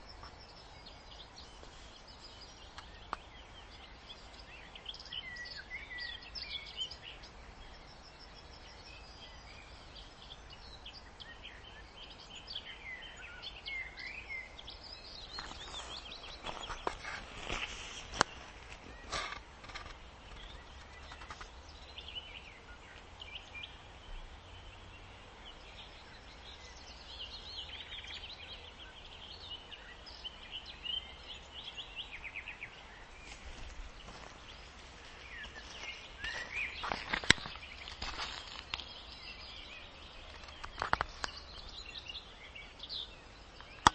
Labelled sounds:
Garden Warbler (Sylvia borin)
- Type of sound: song
- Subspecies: borin
- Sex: male
- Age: adult
- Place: Gmina Kęty (near Kobiernice), Powiat bielski, Śląskie, Poland
- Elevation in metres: 280
- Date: 2021-05-16 18:20
- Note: Habitat: Salix bushes growing on a stony river bank